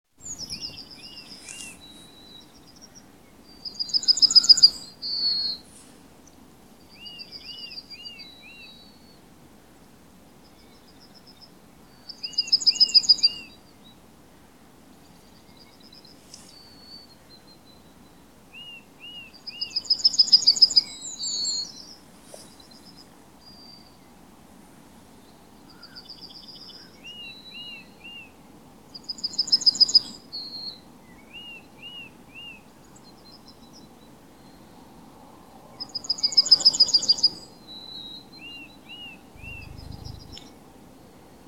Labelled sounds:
Yellowhammer (Emberiza citrinella)
- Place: Lillestrøm, Viken, Norway
- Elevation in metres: 130
- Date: 2021-03-14 07:00